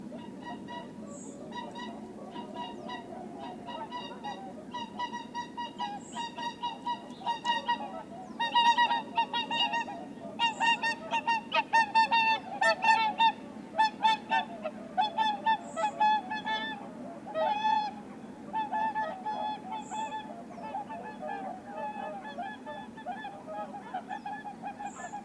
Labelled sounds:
Whooper Swan (Cygnus cygnus)
- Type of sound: call, flight call
- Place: Gmina Rydzyna (near Tarnowa Łąka), Leszno County, Greater Poland Voivodeship, Poland
- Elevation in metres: 80
- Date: 2022-03-06 09:48
- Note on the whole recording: Flooded meadows in the small river valley. About 250 birds, some on water, some landing, some flying close to recorder. No edit